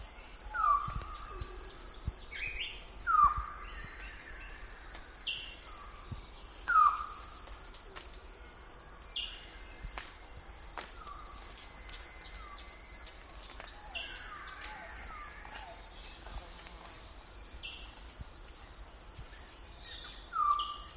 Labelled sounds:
Trumpet Manucode (Phonygammus keraudrenii)
- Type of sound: call, flight call, song
- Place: Wasur National Park, Papua, Indonesia
- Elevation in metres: 10
- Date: 2012-09-21 05:30
- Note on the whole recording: (The coordinates for this recording are not accurately indicated - This recording was made at Yakiu, a settlement inside Wasur National Park, right at the PNG border). At this site, I photographed and sound recorded what appears to be a little known display behaviour of the Trumpet Manucode. The presumed male was calling and displaying at dawn from the top of dead branch while the presumed female was sometimes sitting 10 cm lower jumping up and down on the branches just below the presumed male. When you hear the calls accelerate, the bird is calling (singing) while it flies off the dead branch and "climbs" with flapping wing about ten metres high in the sky before it dives down with its wings closed and then returns to the same branch. After a while the whole spectacular ceremony starts again... (photographs were takento illustrate these presumably little known/documented display flights). Both new New Guinean fieldguides (Pratt & Beehler + Phil Gregory) indicate that the Trumpet manucode is in need of a taxonomic revision and that it is likely that several cryptic species are involved. There appear to be significant vocal and haitat differences (lowland as well as montane forms); with vocalisations (display song as well as contact calls) not well understood. tbc